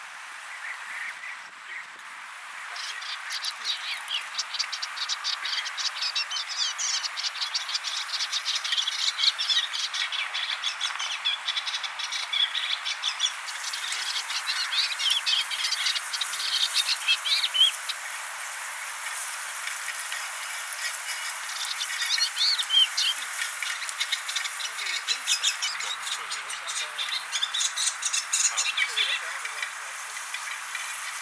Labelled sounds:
Eastern Olivaceous Warbler (Iduna pallida)
- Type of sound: song
- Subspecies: elaeica
- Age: adult
- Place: Sukok, Parkent District, Tashkent Region, Uzbekistan
- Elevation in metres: 2300
- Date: 2023-05-10 15:30